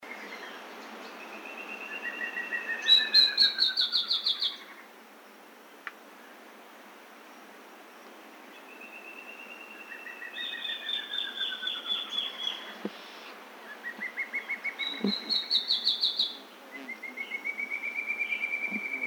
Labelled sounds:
Dull-mantled Antbird (Sipia laemosticta)
- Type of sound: Loudsong (natural)
- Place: Omar Torrijos N.P., El Cope, Cocle province, Panama
- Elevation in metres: 750